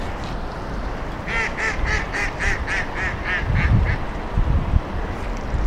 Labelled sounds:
Mallard (Anas platyrhynchos)
- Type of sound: song
- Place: Ile Sainte-Hélène, Canada
- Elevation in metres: 10
- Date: 2015-03-11 10:30